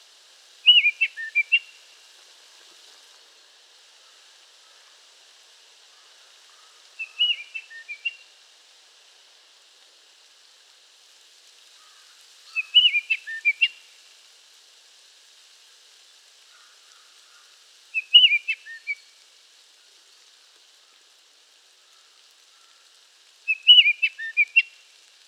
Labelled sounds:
Baltimore Oriole (Icterus galbula)
- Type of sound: song
- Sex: male
- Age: adult
- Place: Tuttle Marsh NWA, Iosco County, Michigan, United States
- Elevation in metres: 190
- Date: 2023-05-18 17:14
- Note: adult male from a high, exposed perch 15 m up